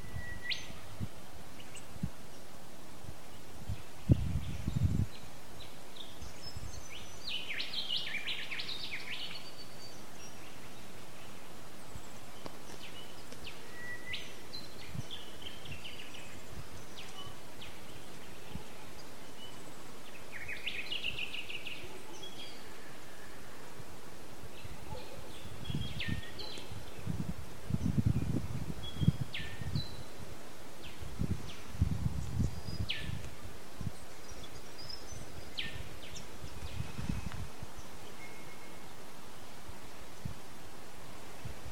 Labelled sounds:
Rufous Whistler (Pachycephala rufiventris)
- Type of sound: song